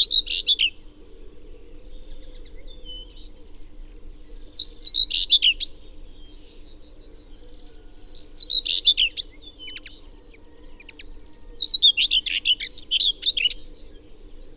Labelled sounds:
Common Whitethroat (Curruca communis)
- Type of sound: song